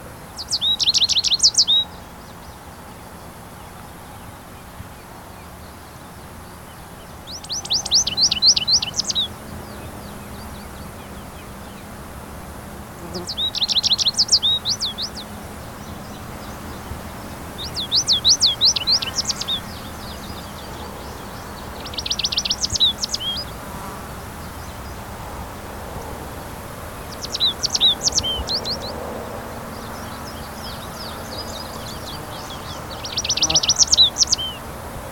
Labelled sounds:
American Goldfinch (Spinus tristis)
- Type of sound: song
- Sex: male
- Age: adult
- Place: Miami Township (near Yellow Springs), Greene County, Ohio, United States
- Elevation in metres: 320
- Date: 1990-07-02 13:10
- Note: Do not have details other than it was in a forested area